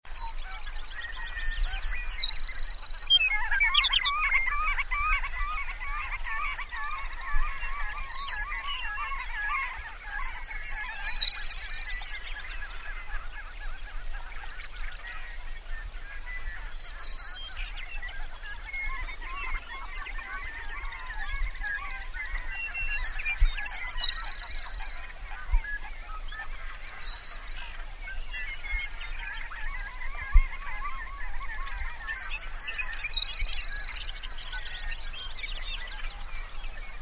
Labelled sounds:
Baird's Sparrow (Centronyx bairdii)
- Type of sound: song
- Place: Lostwood NWR, ND, United States
- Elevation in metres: 800
- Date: 2007-05-27